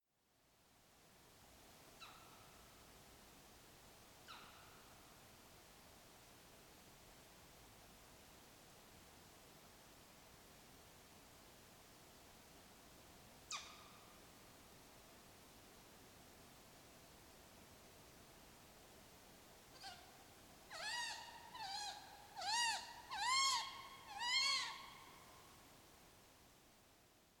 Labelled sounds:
Boreal Owl (Aegolius funereus)
- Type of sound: call
- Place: Styggrubba, Vilhelmina Municipality, Västerbottens län, Sweden
- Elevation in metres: 550
- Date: 2022-09-20 22:30